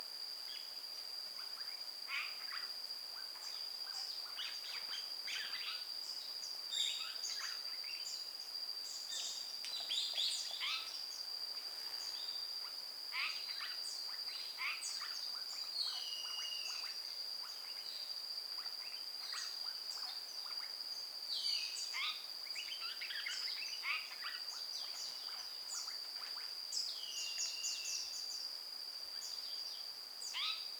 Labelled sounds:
Japanese Paradise Flycatcher (Terpsiphone atrocaudata)
- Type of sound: call
- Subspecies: periophthalmica
- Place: Lanyu, Taitung County, Taiwan Province, Taiwan
- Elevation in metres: 60
- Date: 2017-03-03 12:30